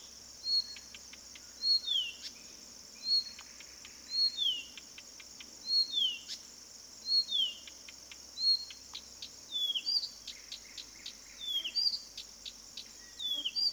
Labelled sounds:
Blyth's Reed Warbler (Acrocephalus dumetorum)
- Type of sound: song